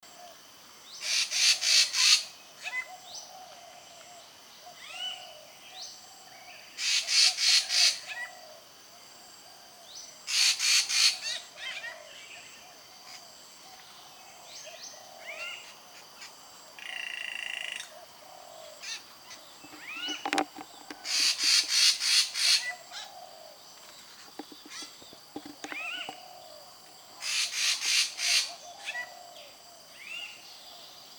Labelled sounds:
Racket-tailed Treepie (Crypsirina temia)
- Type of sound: call
- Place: Tambon Ploi Waen, Amphoe Tha Mai, Chang Wat Chanthaburi, Thailand
- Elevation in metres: 80
- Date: 2019-08-21 09:00